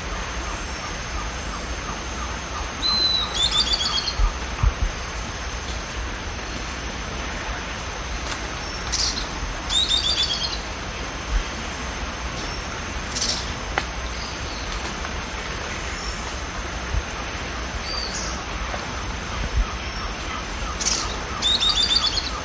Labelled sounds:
Southern Beardless Tyrannulet (Camptostoma obsoletum)
- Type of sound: song